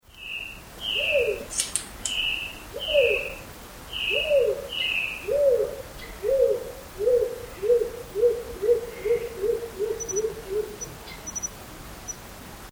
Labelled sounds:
Rose-crowned Fruit Dove (Ptilinopus regina)
- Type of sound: song
- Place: West Alligator Head, Kakadu NP, NT, Australia
- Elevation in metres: 10
- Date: 1990-08-03 10:00
- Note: 1 perched